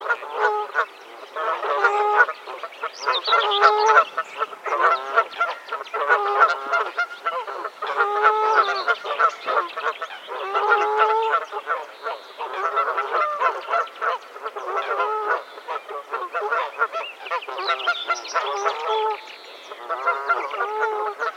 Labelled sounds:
Canada Goose (Branta canadensis)
- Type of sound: call
- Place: Karlsruhe (near Waghäusel), Karlsruhe, Baden-Württemberg, Germany
- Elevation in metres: 100
- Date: 2016-05-03 09:00
- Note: high pass filter, Zwei Paare auf dem Wasser, jeweils im „Gespräch“. Die jeweiligen Partner sind dicht beisammen und rufen mit meist vorgestreckten Hälsen